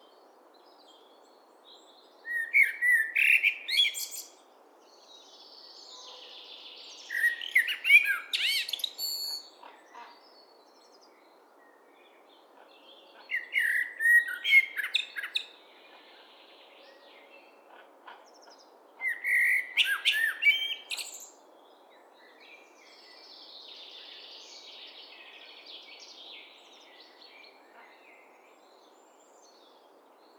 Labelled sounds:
Common Blackbird (Turdus merula)
- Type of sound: song